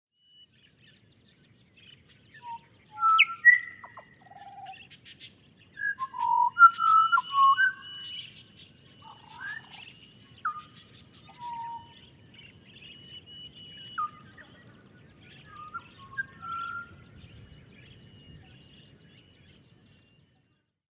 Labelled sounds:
Pied Butcherbird (Cracticus nigrogularis)
- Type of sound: song
- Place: Paroo Darling National Park, New South Wales, Australia
- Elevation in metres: 120
- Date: 2020-08-30 07:00